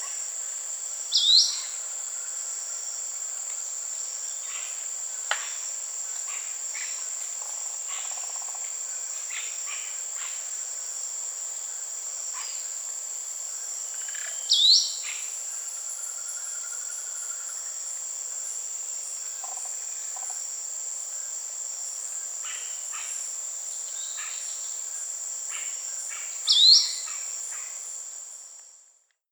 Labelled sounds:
Forest Elaenia (Myiopagis gaimardii)
- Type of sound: call, song
- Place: Reserva Natural Palmarí, Rio Javarí, AM, Brazil
- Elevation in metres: 80
- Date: 2018-10-16 07:30